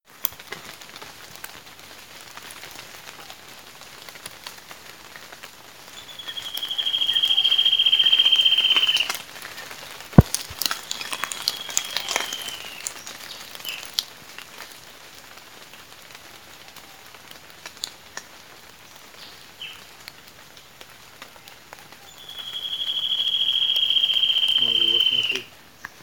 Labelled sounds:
White-browed Antbird (Myrmoborus leucophrys)
- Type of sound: song
- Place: Matraca trail, Inirida, Guainia, Colombia
- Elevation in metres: 100
- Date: 2019-01-18 06:53